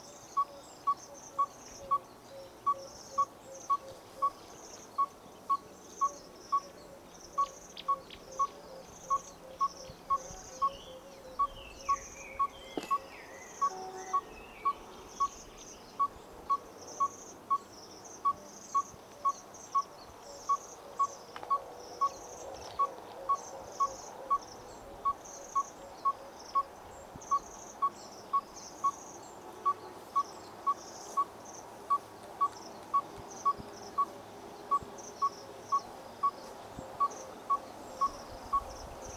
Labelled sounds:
Yellow-rumped Tinkerbird (Pogoniulus bilineatus)
- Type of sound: masl approx song